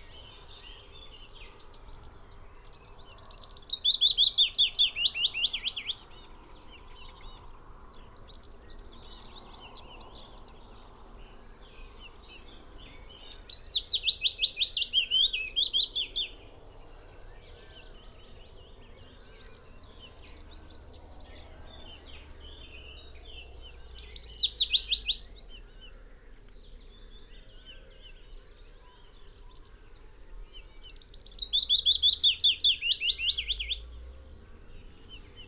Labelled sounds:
Willow Warbler (Phylloscopus trochilus)
- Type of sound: song